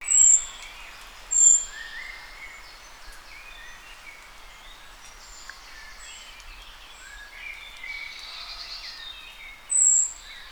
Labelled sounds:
Eurasian Treecreeper (Certhia familiaris)
- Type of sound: call, song
- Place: Northaw, Herts, United Kingdom
- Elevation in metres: 120
- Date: 2023-05-29 05:39